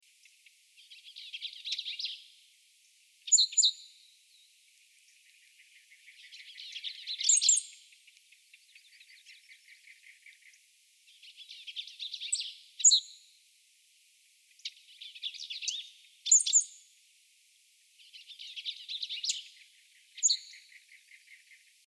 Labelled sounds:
Five-striped Sparrow (Amphispizopsis quinquestriata)
- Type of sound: song
- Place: Chino Canyon, Santa Rita Mnts., Arizona, United States
- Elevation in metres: 1150
- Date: 2015-03-30 06:45